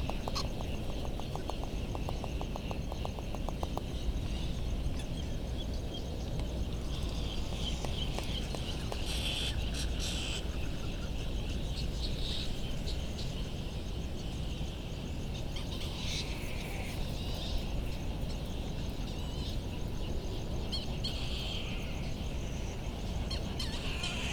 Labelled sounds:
Bonin Petrel (Pterodroma hypoleuca)